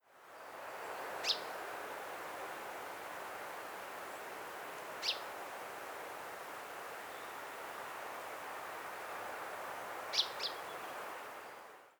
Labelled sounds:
Common Chaffinch (Fringilla coelebs)
- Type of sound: call
- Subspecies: spodiogenys
- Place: Forêt de Rafraf, Rafraf, Ras Jebel, Gouvernorat de Bizerte, Tunisia
- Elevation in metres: 40
- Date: 2015-11-11 17:20